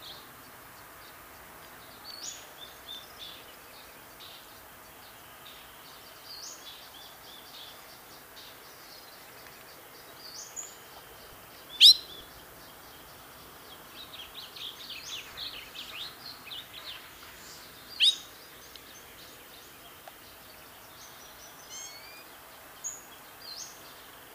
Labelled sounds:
Hooded Oriole (Icterus cucullatus)